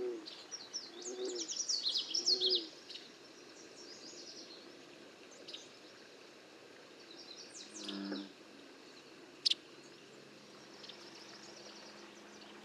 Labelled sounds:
Common Yellowthroat (Geothlypis trichas)